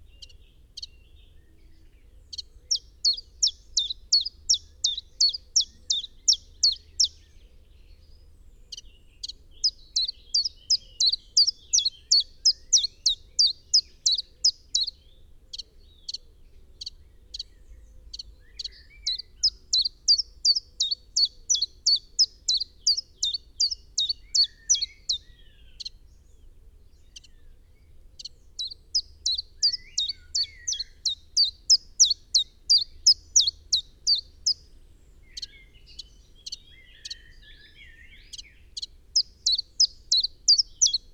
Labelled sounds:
Common Chiffchaff (Phylloscopus collybita)